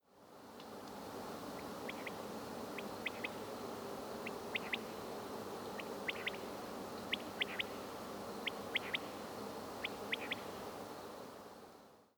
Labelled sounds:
Common Quail (Coturnix coturnix)
- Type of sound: nocturnal flight call
- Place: Tarnos, Landes, Nouvelle-Aquitaine, France
- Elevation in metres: 40
- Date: 2021-05-15 04:30